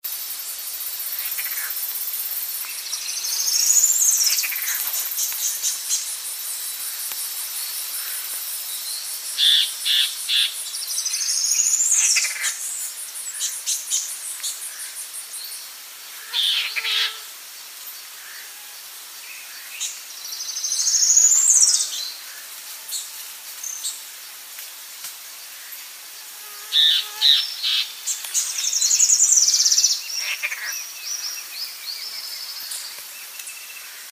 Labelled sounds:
Squirrel Cuckoo (Piaya cayana)
- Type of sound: call
- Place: Parque Provincial Cruce Caballero, San Pedro, Misiones, Argentina
- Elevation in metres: 650
- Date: 2016-12-16 13:30
- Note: Rattle calls at 0:02, 0:04, 0:12, 0:17 and 0:30 from foraging bird about 10ft away on edge of trail in understory of Araucaria forest. Amplified and high pass filter with Audacity